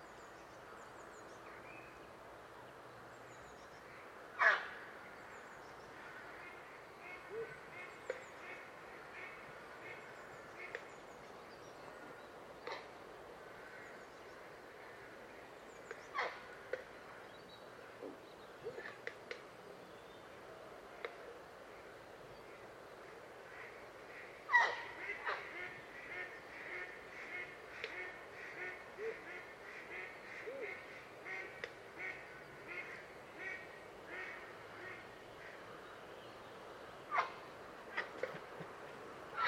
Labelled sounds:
Grey Heron (Ardea cinerea)